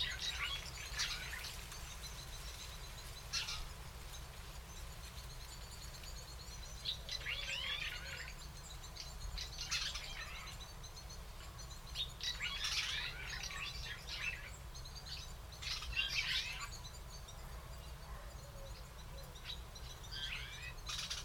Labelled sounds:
Red-rumped Swallow (Cecropis daurica)